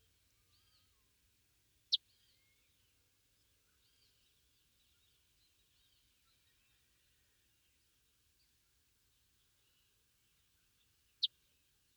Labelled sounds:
Eastern Meadowlark (Sturnella magna)
- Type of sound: call